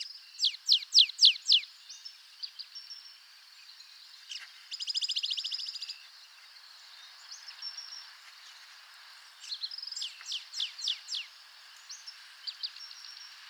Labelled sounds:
Canyon Towhee (Melozone fusca)
- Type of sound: dawn song